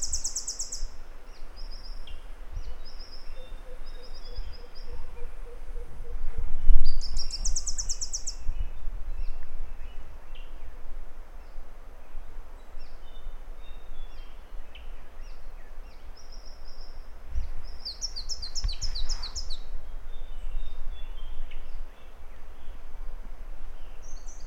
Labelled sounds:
Mistletoebird (Dicaeum hirundinaceum)
- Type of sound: song